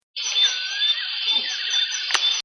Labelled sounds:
Black-shouldered Nightjar (Caprimulgus nigriscapularis)
- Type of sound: call
- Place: Mihingo Lodge, Lake Mburo NP, Uganda
- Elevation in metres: 1322
- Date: 2010-03-29 20:40